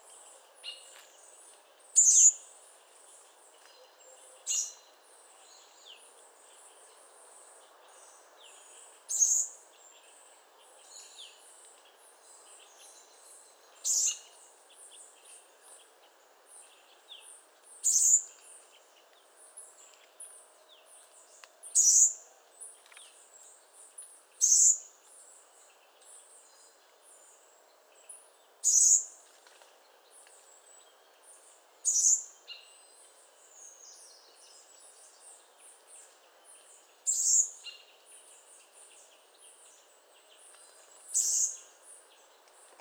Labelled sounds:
Golden-browed Warbler (Basileuterus belli)
- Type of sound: call